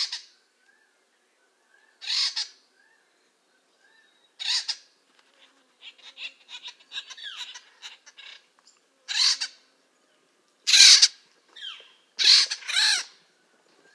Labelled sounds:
Acorn Woodpecker (Melanerpes formicivorus)
- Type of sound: call